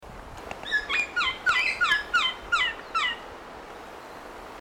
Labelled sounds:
Belford's Melidectes (Melidectes belfordi)
- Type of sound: song
- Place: "Ambua Lodge" area, Southern Highlands Province, Papua New Guinea
- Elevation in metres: 2740
- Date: 1996-08-13
- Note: Reference: NG5: 23:15-23:30